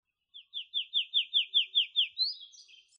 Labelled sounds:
Golden Vireo (Vireo hypochryseus)
- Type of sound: song
- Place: Ajijic, Chapala, Jalisco, Mexico
- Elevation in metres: 1800
- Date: 2016-08-10 09:30